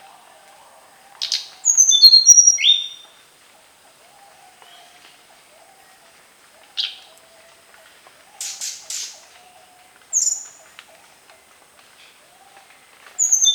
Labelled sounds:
Indochinese Blue Flycatcher (Cyornis sumatrensis)